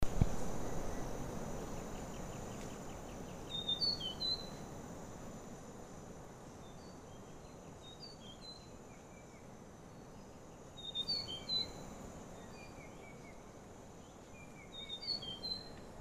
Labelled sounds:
Yellow-bellied Warbler (Abroscopus superciliaris)
- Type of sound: song
- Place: Eaglenest Wildlife Sanctuary, Arunachal Pradesh, India
- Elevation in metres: 1100
- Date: 2009-04-20 15:00